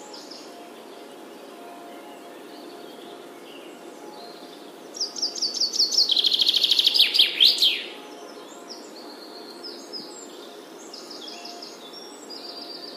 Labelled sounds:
Common Chaffinch (Fringilla coelebs)
- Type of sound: song